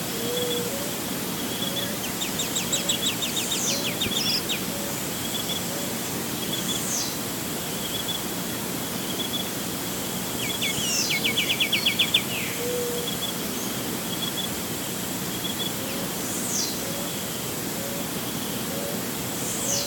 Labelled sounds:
White-winged Becard (Pachyramphus polychopterus)